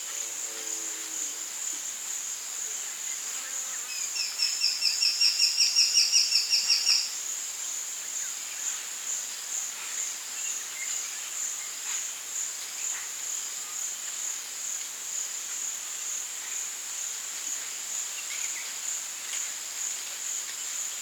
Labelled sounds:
Little Sparrowhawk (Accipiter minullus)
- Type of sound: call
- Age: juvenile
- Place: Choma, Southern, Zambia
- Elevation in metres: 1400
- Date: 2015-12-22 15:30